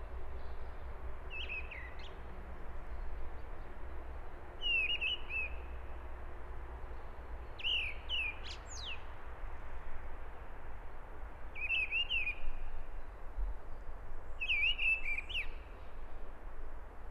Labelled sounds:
Mistle Thrush (Turdus viscivorus)
- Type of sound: song